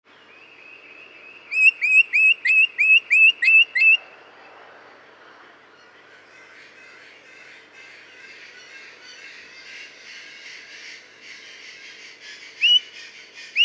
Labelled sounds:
Noisy Miner (Manorina melanocephala)
- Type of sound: call
- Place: Barilla Holiday Park, Cambridge Tas, Australia
- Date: 2012-01-03 04:56